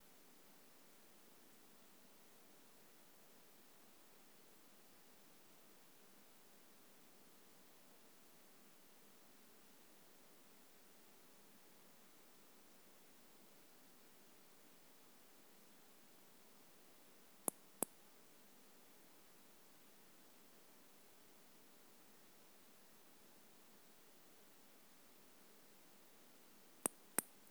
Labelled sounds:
Zulpha perlaria
- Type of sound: calling song
- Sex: male
- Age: adult
- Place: Nakhon Ratchasima, Khao Yai National Park, near headquarter, Thailand
- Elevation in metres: 700
- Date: 1990-10-21
- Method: studio recording
- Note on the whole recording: Filename: 0408.wav; tape: BASF-CMII; tape no.: Th10/90:119-132